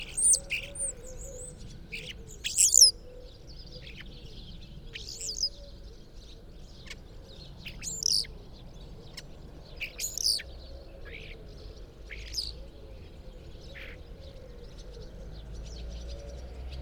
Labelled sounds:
Common Starling (Sturnus vulgaris)
- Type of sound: call
- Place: Ryedale District (near Helperthorpe), North Yorkshire, England, United Kingdom
- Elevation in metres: 80
- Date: 2016-08-30 06:38